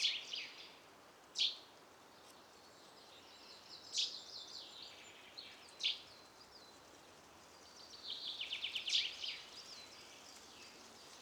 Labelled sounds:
Common Chaffinch (Fringilla coelebs)